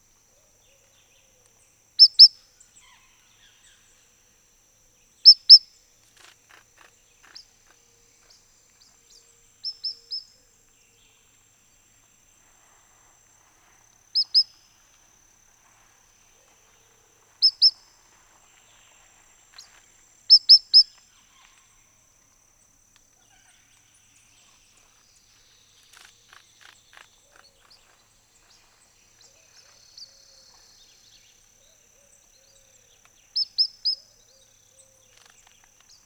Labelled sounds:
Cuban Pewee (Contopus caribaeus)
- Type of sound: call